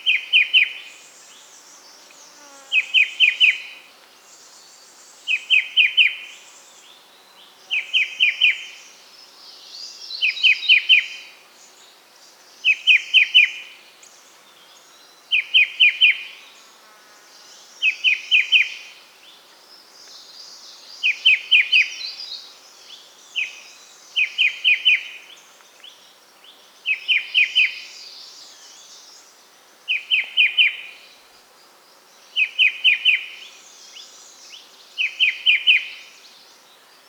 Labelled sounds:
Blyth's Shrike-babbler (Pteruthius aeralatus)
- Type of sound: song